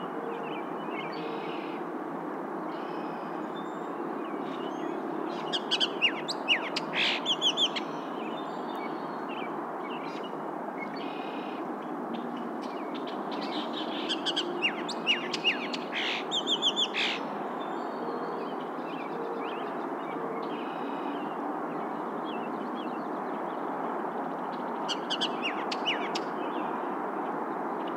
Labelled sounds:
Bullock's Oriole (Icterus bullockii)
- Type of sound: song